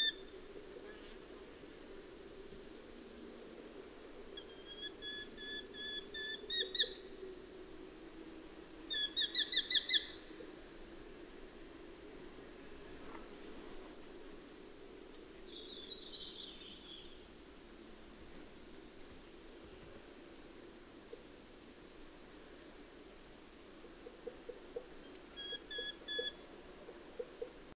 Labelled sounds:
Eurasian Hobby (Falco subbuteo)
- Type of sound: song